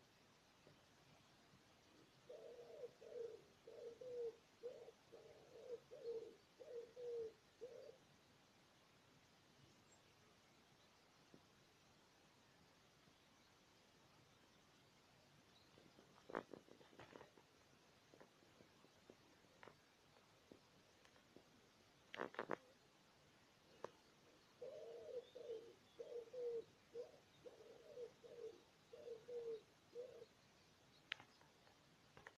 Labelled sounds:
Common Wood Pigeon (Columba palumbus)
- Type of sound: song